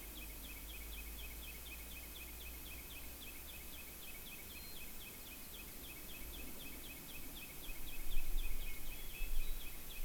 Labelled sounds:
Ruby-crowned Kinglet (Corthylio calendula)